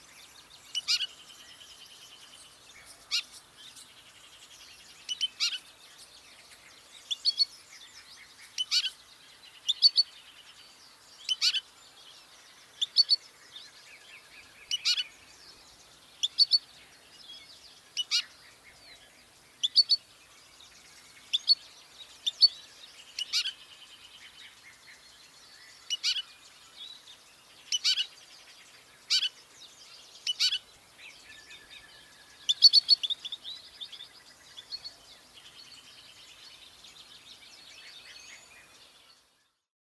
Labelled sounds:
Lawrence's Goldfinch (Spinus lawrencei)